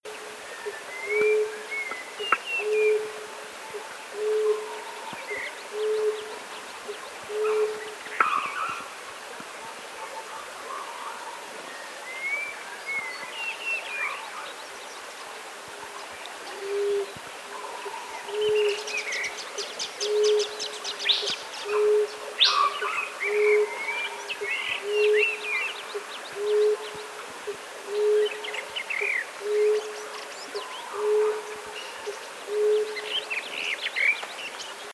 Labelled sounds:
Common Emerald Dove (Chalcophaps indica)
- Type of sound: song
- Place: Arrenga Pool (near Dayagama), Nuwara Eliya, Central Province, Sri Lanka
- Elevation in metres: 2200
- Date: 2007-03-11 07:00
- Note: In low trees, around small pond at km 23-24